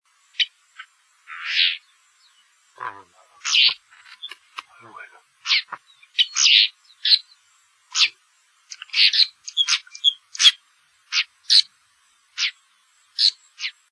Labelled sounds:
Screaming Cowbird (Molothrus rufoaxillaris)
- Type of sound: call
- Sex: female, male
- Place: Itapúa Department, Paraguay
- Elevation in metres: 280
- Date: 2001-10-05 09:30
- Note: Calls of 4 cowbirds perched on a dead tree